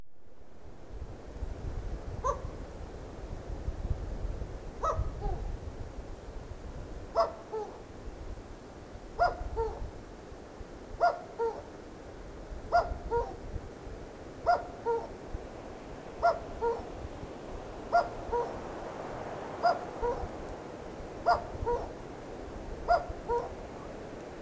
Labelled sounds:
Common Cuckoo (Cuculus canorus)
- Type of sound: song
- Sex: male
- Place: Arrondissement d'Ajaccio (near Évisa), Corse-du-Sud, Corsica, France
- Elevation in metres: 1400
- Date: 2022-04-28 18:30
- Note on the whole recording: Recorded with a Wildlife Acoustics SM Mini, 2 mics, 48kHz, 12dB gain each channel, recording continuously. In a pine clear forest